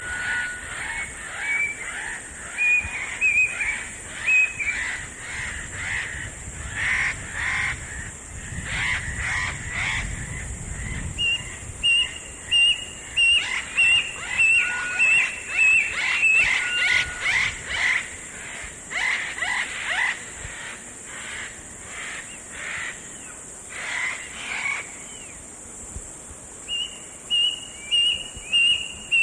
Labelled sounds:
Brush Cuckoo (Cacomantis variolosus)
- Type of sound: song
- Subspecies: oreophilus
- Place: East Levee, Freeport, Papua, Indonesia
- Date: 2002-04-09 11:20